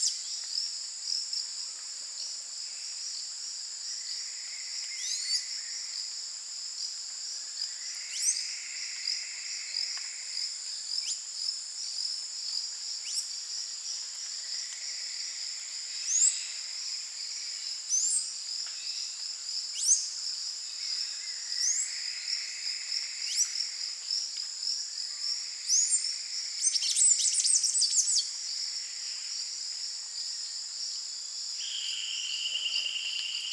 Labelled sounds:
Palm Tanager (Thraupis palmarum)